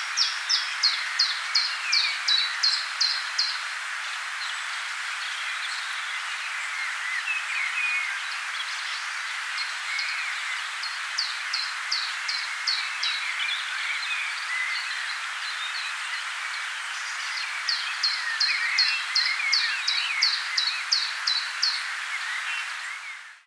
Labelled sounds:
Common Chiffchaff (Phylloscopus collybita)
- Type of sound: song